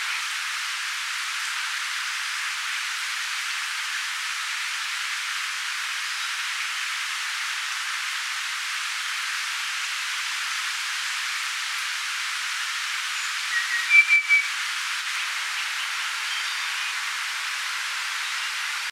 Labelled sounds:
Brown-chested Jungle Flycatcher (Cyornis brunneatus)
- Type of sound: song